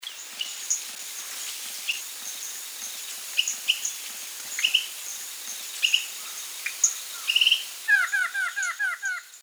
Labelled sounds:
Eared Pygmy Tyrant (Myiornis auricularis)
- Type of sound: call, song
- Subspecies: auricularis
- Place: Boraceia Biological Station, SP state, Brazil
- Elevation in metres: 825
- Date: 1996-09-30 09:50